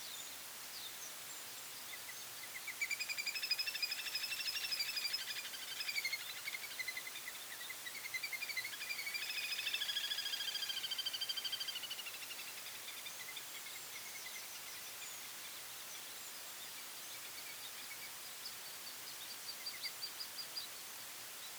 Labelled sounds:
Little Grebe (Tachybaptus ruficollis)
- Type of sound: call
- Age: adult
- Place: Great Britain, Leicestershire, England, United Kingdom
- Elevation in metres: 120
- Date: 2007-08-21 03:30
- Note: Audio Moth filter Recorded on waters edge A Pair of Little Grebes with 2 x young